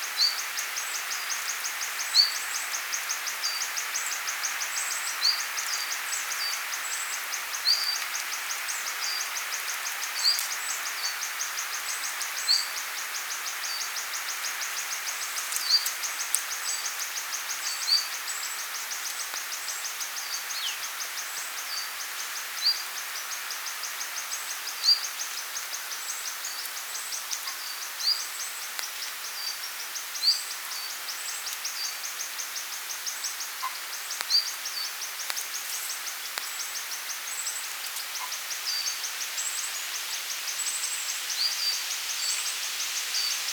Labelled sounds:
Red-flanked Bluetail (Tarsiger cyanurus)
- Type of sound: call